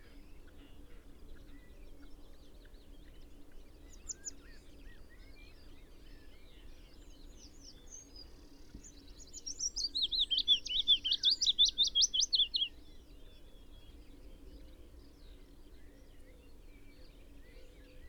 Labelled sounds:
Willow Warbler (Phylloscopus trochilus)
- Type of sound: song